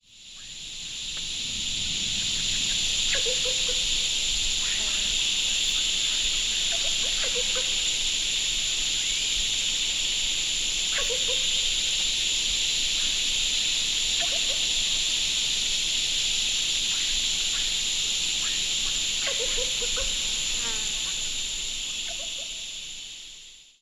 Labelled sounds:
Philippine Coucal (Centropus viridis)
- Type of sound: call
- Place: PICOP, Philippines
- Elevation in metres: 150